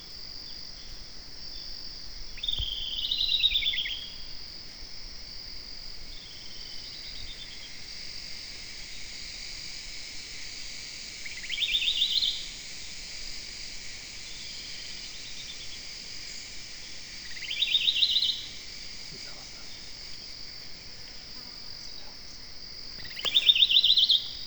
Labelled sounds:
Grey-bellied Wren-Babbler (Spelaeornis reptatus)
- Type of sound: song
- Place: Ban Pha Lam Phen, Kasy, Vientiane Province, Laos
- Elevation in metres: 1800
- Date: 2024-04-16 07:30